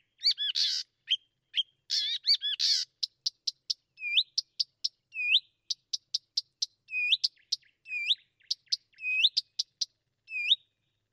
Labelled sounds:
Blyth's Reed Warbler (Acrocephalus dumetorum)
- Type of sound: song